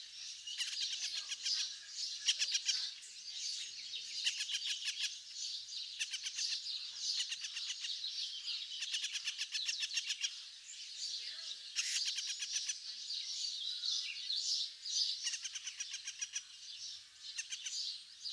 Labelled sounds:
Grey-breasted Woodpecker (Melanerpes hypopolius)